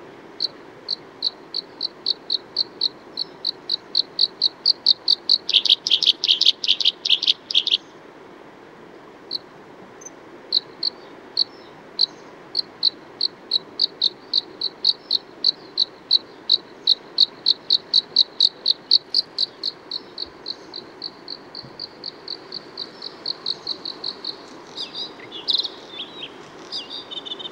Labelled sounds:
Bluethroat (Luscinia svecica)
- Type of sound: song